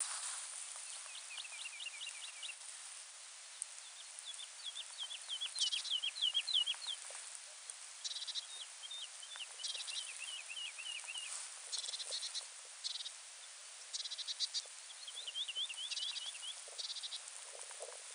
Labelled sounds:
Woodlark (Lullula arborea)
- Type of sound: song
- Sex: male
- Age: adult
- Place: Valle de Lecrín (near Venta del Fraile), Granada, Andalucía, Spain
- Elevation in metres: 1300
- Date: 2021-02-22 11:30